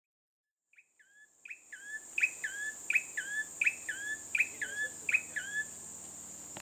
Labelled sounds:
Rufous-tailed Tailorbird (Orthotomus sericeus)
- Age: adult
- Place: Dairy Farm Nature Park, Singapore
- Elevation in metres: 40
- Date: 2022-05-30 10:30